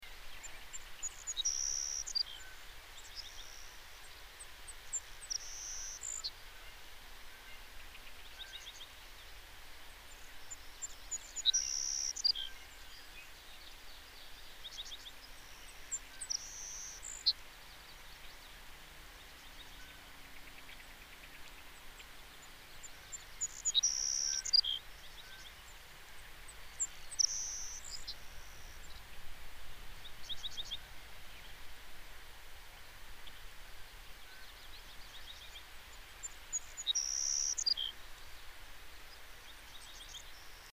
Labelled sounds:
Savannah Sparrow (Passerculus sandwichensis)
- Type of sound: song
- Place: Lavell Township (near Zim), St. Louis County, Minnesota, United States
- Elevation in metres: 400
- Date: 2021-06-18 07:46